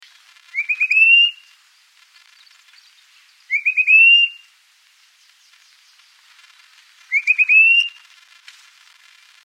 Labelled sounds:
Red-shouldered Vanga (Calicalicus rufocarpalis)
- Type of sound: song
- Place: La Table, E of Toliara, Toliara Prov., Madagascar
- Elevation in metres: 100
- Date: 2011-11-07 8:51